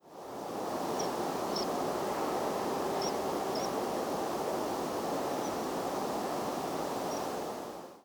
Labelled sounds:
Eurasian Coot (Fulica atra)
- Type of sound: nocturnal flight call
- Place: Tarnos, Landes, Nouvelle-Aquitaine, France
- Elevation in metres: 40
- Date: 2021-03-04 00:00